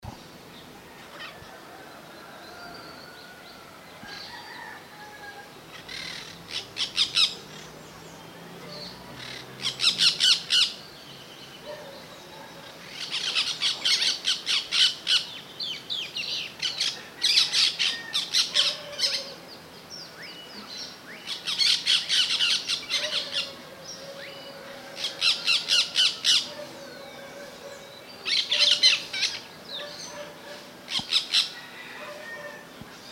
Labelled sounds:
Orange-fronted Parakeet (Eupsittula canicularis)
- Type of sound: call
- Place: Chinandega, Chinandega, Nicaragua
- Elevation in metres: 60
- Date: 2015-08-27 06:00